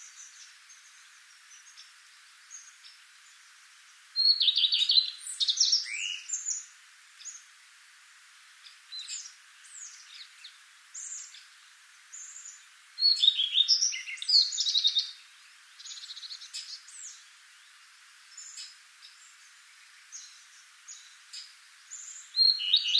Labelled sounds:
Common Redstart (Phoenicurus phoenicurus)
- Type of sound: Song